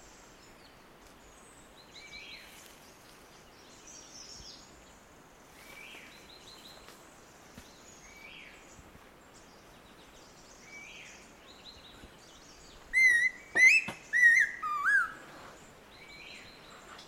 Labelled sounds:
Spotted Laughingthrush (Ianthocincla ocellata)
- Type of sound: song